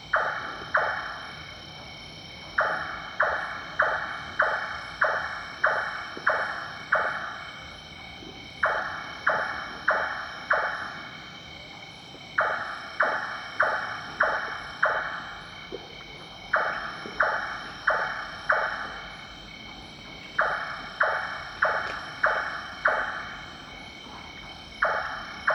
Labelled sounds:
Large-tailed Nightjar (Caprimulgus macrurus)
- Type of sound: song